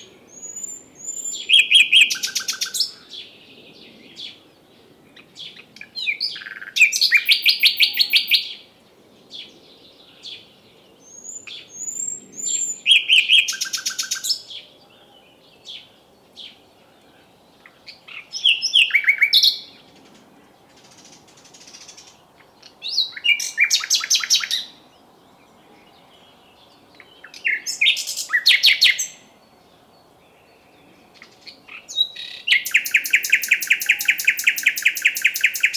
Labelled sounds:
Common Nightingale (Luscinia megarhynchos)
- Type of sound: song